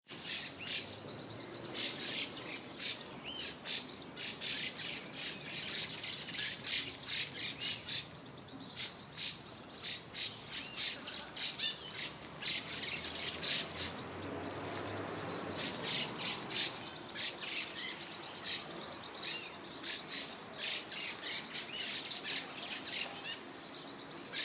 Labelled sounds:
Thorn-tailed Rayadito (Aphrastura spinicauda)
- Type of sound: alarm call
- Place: La Pintana, Santiago, Región Metropolitana, Chile
- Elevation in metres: 650
- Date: 2015-12-14 08:30
- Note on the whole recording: There was an Austral pigmy Owl (Glaucidium nana) around the nest of the rayadito and some austral thrush